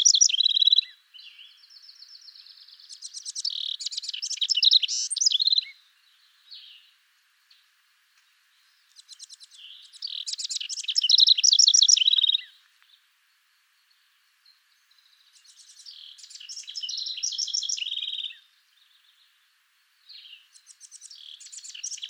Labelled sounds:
House Wren (Troglodytes aedon)
- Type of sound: song